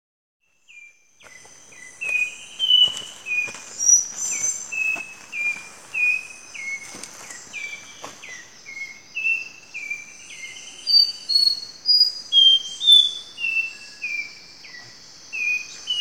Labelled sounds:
Northern Nightingale-Wren (Microcerculus philomela)
- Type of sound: song
- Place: La Fortuna, San Carlos, Alajuela Province, Costa Rica
- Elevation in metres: 700
- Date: 2016-09-12 08:30